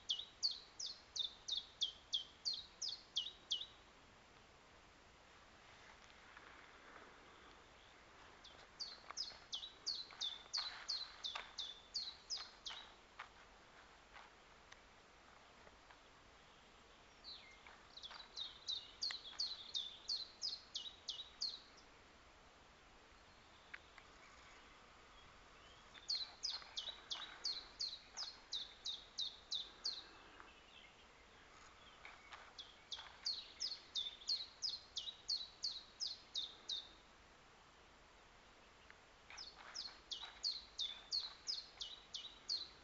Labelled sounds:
Common Chiffchaff (Phylloscopus collybita)
- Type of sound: song